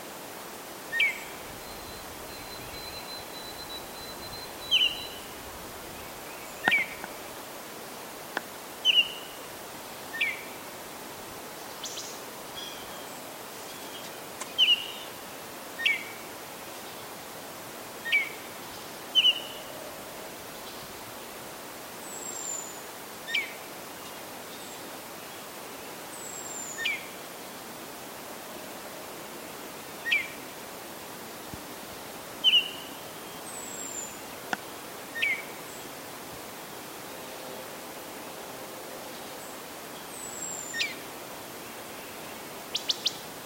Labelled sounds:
Baltimore Oriole (Icterus galbula)
- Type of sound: subsong?